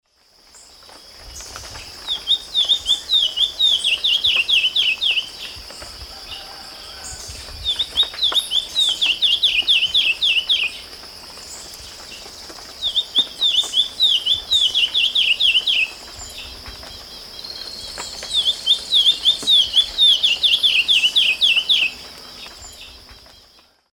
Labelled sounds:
Olive-crowned Yellowthroat (Geothlypis semiflava)
- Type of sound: song
- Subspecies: semiflava
- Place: El Oro: Reserva Buenaventura 9 km WNW Piñas, Ecuador
- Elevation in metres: 900